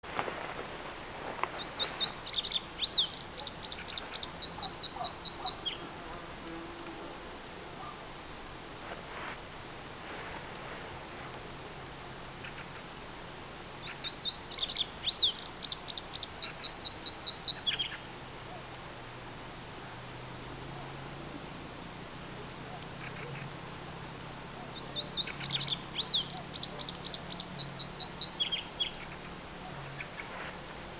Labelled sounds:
Olive-backed Pipit (Anthus hodgsoni)
- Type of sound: song
- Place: Khonuu, Momskiy Natsional'nyy Ulus, Respublika Sakha (Yakutiya), Russian Federation
- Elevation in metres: 200
- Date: 2021-06-04 23:30